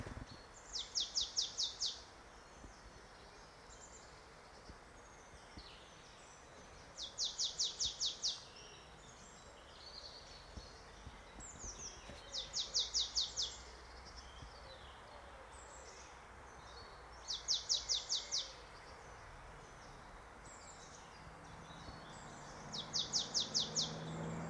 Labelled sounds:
Marsh Tit (Poecile palustris)
- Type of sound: song
- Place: Hemmingen Sägmühle (near Korntal-Münchingen), Stuttgart, Baden-Württemberg, Germany
- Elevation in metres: 320
- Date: 2022-04-15 13:00